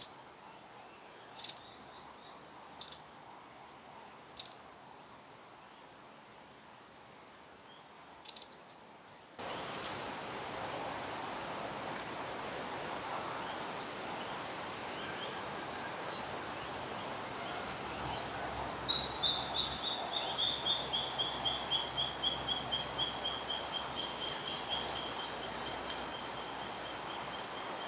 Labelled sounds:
Striated Thornbill (Acanthiza lineata)